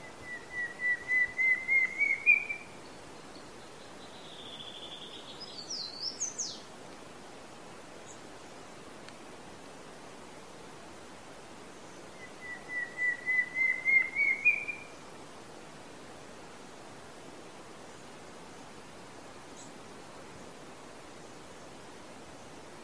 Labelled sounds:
Speckle-breasted Antpitta (Cryptopezus nattereri)
- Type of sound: call